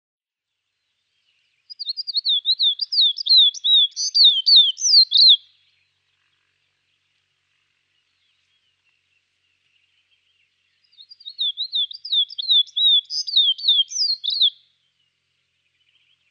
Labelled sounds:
Southern Grosbeak-Canary (Crithagra buchanani)
- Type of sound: song
- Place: Near Lembeni, Kilimanjaro, Tanzania
- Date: 2019-10-31 09:30